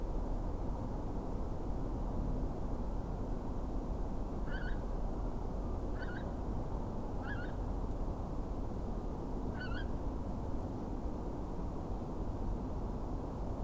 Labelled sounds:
Pink-footed Goose (Anser brachyrhynchus)
- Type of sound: nocturnal flight call
- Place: Great Britain (near Huddersfield), West Yorkshire, England, United Kingdom
- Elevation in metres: 150
- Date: 2021-10-15 21:52